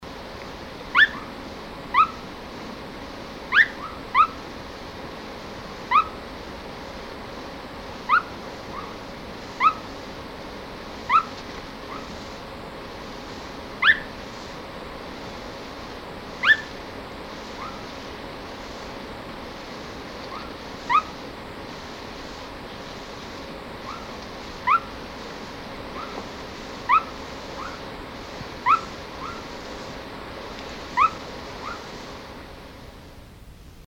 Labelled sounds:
Blackish Tapaculo (Scytalopus latrans)
- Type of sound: call
- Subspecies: latrans
- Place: Pichincha: Yanacocha, Volcán Pichincha, Ecuador
- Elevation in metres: 3500
- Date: 1983-09-29